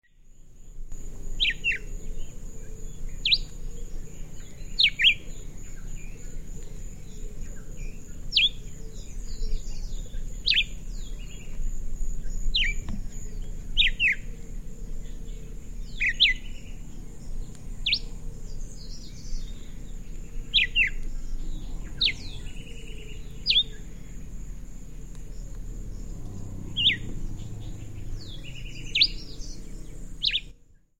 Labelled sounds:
Yucatan Vireo (Vireo magister)
- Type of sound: Song
- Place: San Miguel, Quintana Roo, Mexico
- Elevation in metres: 10
- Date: 2008-07-13 07:30